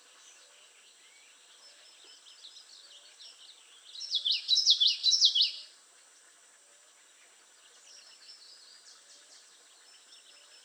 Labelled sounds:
Common Yellowthroat (Geothlypis trichas)
- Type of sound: song